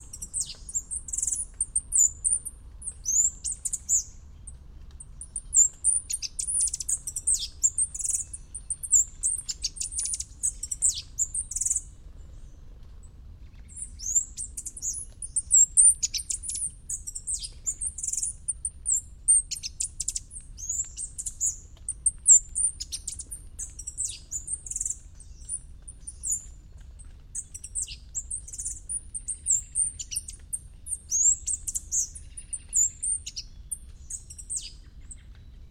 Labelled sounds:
Green-striped Brushfinch (Arremon virenticeps)
- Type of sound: song
- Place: Desierto de los Leones first ruins before couvent., Mexico
- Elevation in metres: 3000
- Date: 2015-11-26 07:30
- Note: wildtronics, two birds